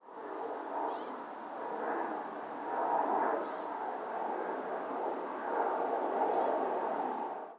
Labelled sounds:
Brambling (Fringilla montifringilla)
- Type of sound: nocturnal flight call
- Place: Monument A Georges Brugmann (near Jette), Bruxelles, Belgium
- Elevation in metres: 40
- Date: 2019-11-25 06:22
- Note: Editing: +10 db NFC-recording: just when a plane flies over there is a squeeky noise. Could this be the call of a bird passing over?